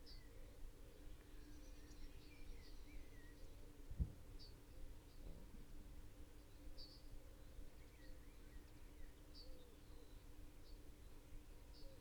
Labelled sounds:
Lesser Whitethroat (Curruca curruca)
- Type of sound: song